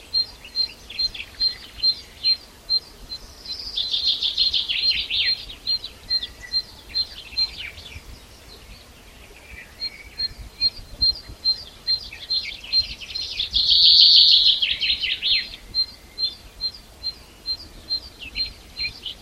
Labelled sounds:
European Greenfinch (Chloris chloris)
- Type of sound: call